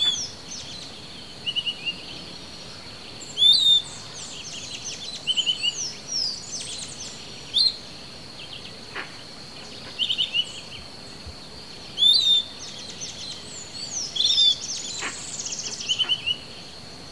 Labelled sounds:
Piratic Flycatcher (Legatus leucophaius)
- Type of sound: song